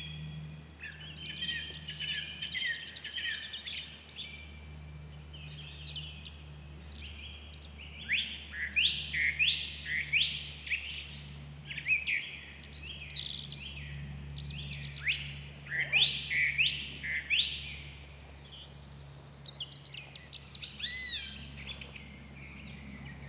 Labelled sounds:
Song Thrush (Turdus philomelos)
- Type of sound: song